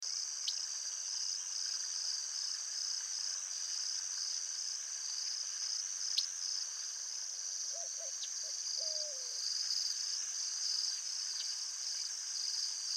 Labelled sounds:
Painted Bunting (Passerina ciris)
- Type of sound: call
- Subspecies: pallidior
- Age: juvenile
- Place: San Simon Cienega, Cochise County, Arizona, United States
- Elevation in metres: 1100
- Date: 2022-08-04 08:31
- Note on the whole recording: call of a juvenile, rare migrant here; in response to pishing; louder after 0:20; interval shortened at 0:52